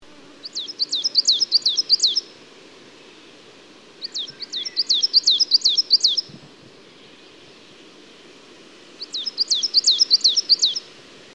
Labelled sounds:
Marsh Tit (Poecile palustris)
- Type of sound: song
- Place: Poland Bialowieza, Poland
- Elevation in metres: 170
- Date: 2012-05-19 00:00